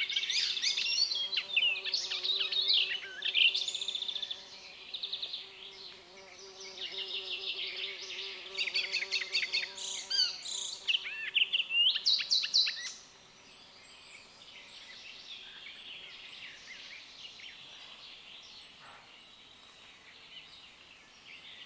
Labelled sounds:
Icterine Warbler (Hippolais icterina)
- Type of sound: song